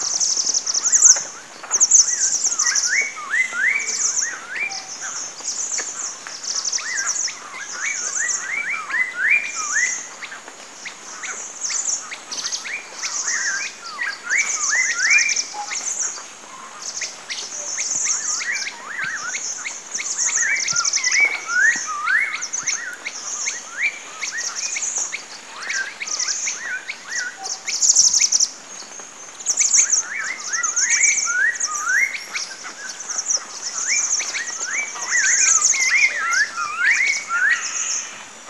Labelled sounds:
Grey-chinned Minivet (Pericrocotus solaris)
- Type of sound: call
- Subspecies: montanus
- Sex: female, male
- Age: adult
- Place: Raub District (near Fraser's Hill), Pahang, Malaysia
- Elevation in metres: 1300
- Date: 2019-10-16 17:00
- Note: Flock of c. 25 birds feeding in crown of roadside tree